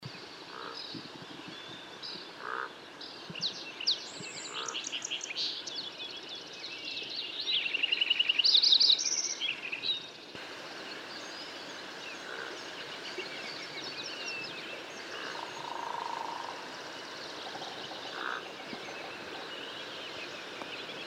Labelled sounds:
Northern Raven (Corvus corax)
- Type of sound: call
- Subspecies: sinuatus
- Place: Lower Penstemon CG, South Hills, Idaho, United States
- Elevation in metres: 2000
- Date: 2018-06-13 05:23